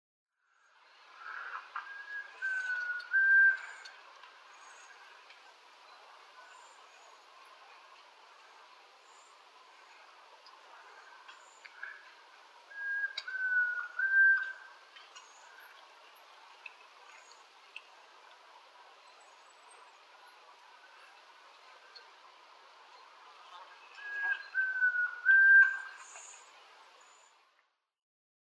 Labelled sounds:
Chestnut-crowned Antpitta (Grallaria ruficapilla)
- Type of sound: song
- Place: El Palmar - arriba del Silencio, Corregimiento de Juntas, Ibagué, Tolima, Colombia
- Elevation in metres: 2600
- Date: 2017-10-19 12:39